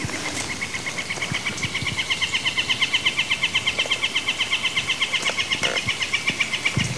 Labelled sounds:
Northern Flicker (Colaptes auratus)
- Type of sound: song
- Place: Lebanon State Forest, Burlington County, New Jersey, United States
- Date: 1996-06-06